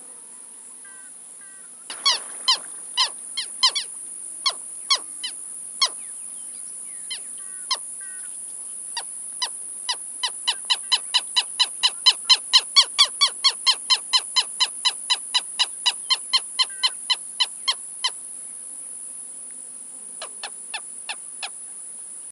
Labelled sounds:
Southern Lapwing (Vanellus chilensis)
- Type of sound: call